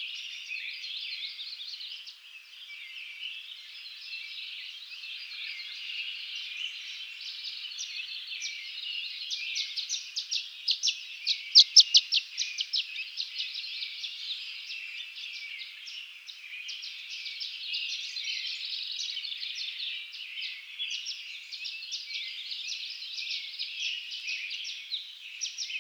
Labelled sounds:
Violet-green Swallow (Tachycineta thalassina)
- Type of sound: flight call